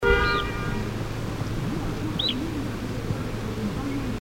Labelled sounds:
Red-rumped Bush Tyrant (Cnemarchus erythropygius)
- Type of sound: call
- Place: Pichincha: 1.5 km NW Papallacta Pass, Ecuador
- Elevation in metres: 3900
- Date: 1991-05-01